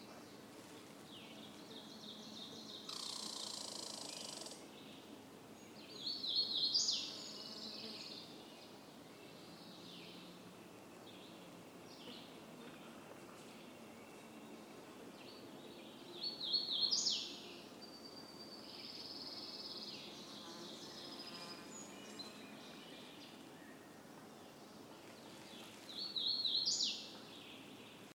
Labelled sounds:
Hooded Warbler (Setophaga citrina)
- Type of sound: song